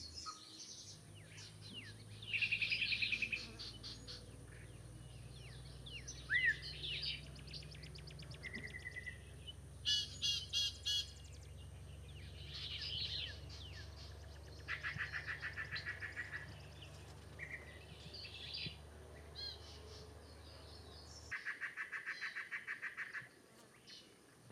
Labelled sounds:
Yellow-breasted Chat (Icteria virens)
- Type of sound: song